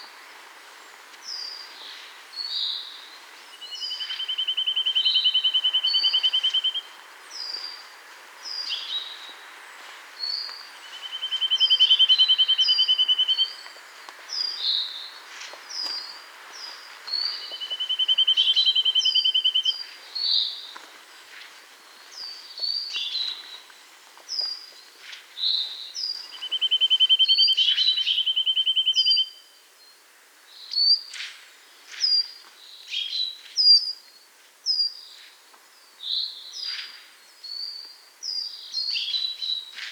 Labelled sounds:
Corsican Nuthatch (Sitta whiteheadi)
- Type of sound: song